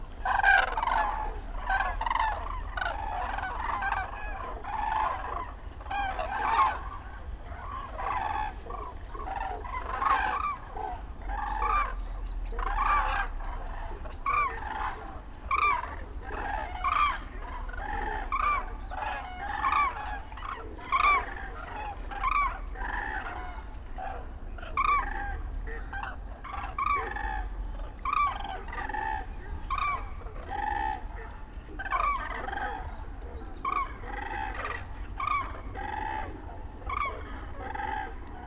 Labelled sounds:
Common Crane (Grus grus)
- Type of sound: flight call
- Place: Arrondissement du Blanc (near Saint-Michel-en-Brenne), Indre, Centre-Val de Loire, France
- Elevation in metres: 90
- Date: 2023-11-25 17:39
- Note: In flight, before joining the roost